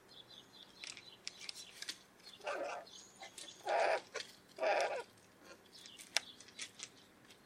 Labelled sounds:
Hooded Crow (Corvus cornix)
- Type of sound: subsong
- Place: Berlin-Kreuzberg, Germany
- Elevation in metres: 40
- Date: 2022-06-23 08:00